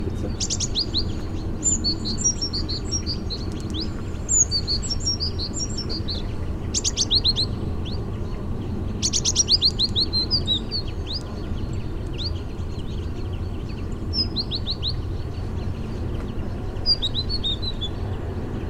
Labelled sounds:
Great Tit (Parus major)
- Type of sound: call, song
- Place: Carolles, Manche, Normandie, France
- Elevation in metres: 50
- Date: 2021-10-15 09:00